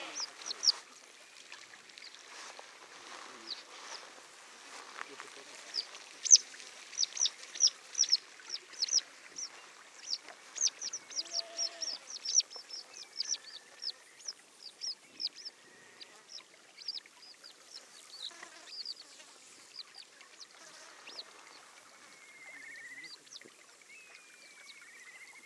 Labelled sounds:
Eastern Yellow Wagtail (Motacilla tschutschensis)
- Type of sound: flight call
- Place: Urdgol, Chandmani, Khovd, Mongolia
- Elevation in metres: 1700
- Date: 2022-08-30 09:00